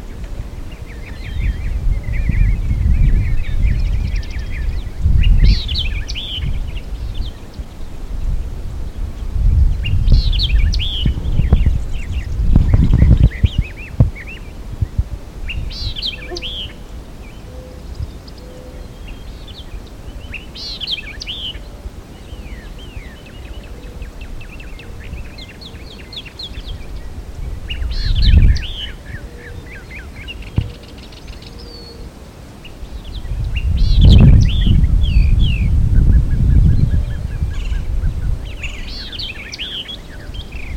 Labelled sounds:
White-eyed Vireo (Vireo griseus)
- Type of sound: song